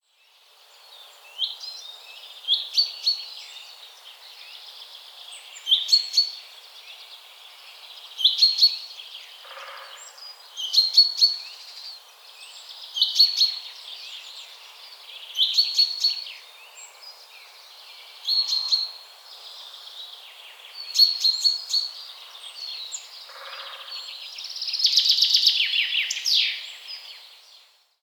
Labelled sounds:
Common Chaffinch (Fringilla coelebs)
- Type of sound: call, song
- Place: Riesewohld, Dithmarschen, Schleswig-Holstein, Germany
- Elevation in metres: 25
- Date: 2012-03-14